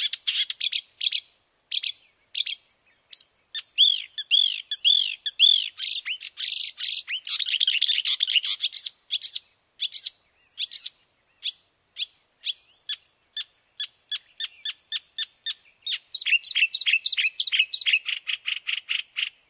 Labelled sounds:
Marsh Warbler (Acrocephalus palustris)